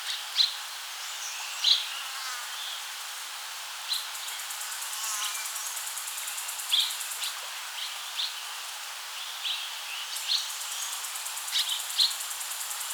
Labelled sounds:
Red-rumped Swallow (Cecropis daurica)
- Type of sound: call, flight call
- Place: Parque Nacional de Monfragüe (near Torrejón el Rubio), Cáceres, Extremadura, Spain
- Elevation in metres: 260
- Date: 2018-07-01 07:00